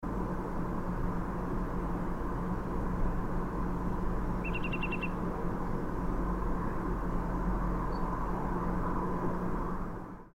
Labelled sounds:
Eurasian Whimbrel (Numenius phaeopus)
- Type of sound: nocturnal flight call
- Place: Pihlajamäki, Helsinki, Uusimaa, Finland
- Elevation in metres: 40
- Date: 2023-04-28 22:59